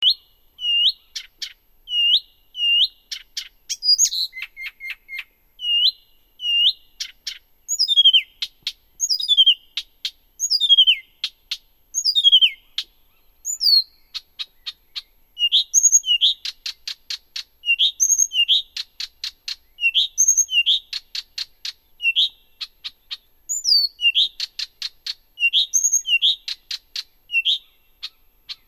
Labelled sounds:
Blyth's Reed Warbler (Acrocephalus dumetorum)
- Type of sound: song
- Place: Saviniemi, Mäntyharju, Finland
- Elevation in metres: 110
- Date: 1985-06-29